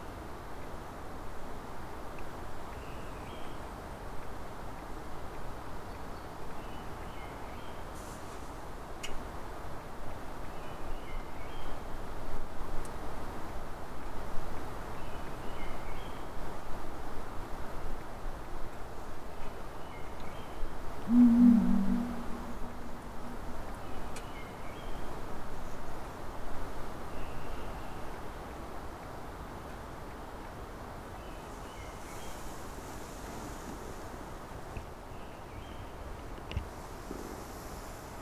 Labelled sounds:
Blakiston's Fish Owl (Bubo blakistoni)
- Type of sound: song